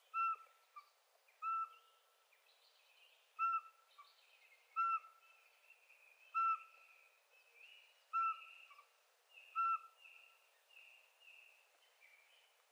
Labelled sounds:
Eurasian Pygmy Owl (Glaucidium passerinum)
- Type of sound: song
- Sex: male
- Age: adult
- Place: Oder-Spree (near Storkow), Brandenburg, Germany
- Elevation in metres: 50
- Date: 2024-04-06 20:24